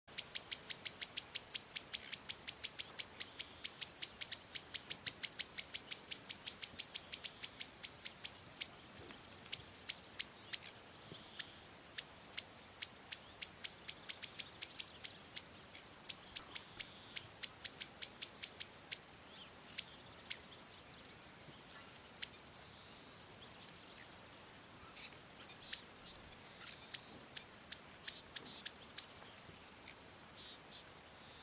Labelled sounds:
Savi's Warbler (Locustella luscinioides)
- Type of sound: call
- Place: brazo del este, sevilla, andalucía, Spain
- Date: 2015-08-01
- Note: El ecosistema consiste en un mosaico de cultivos de arroz y su sistema de irrigación consistente en una serie de canales cubiertos de vegetación palustre y con una gran diversidad faunística. También hay zonas áridas y eriales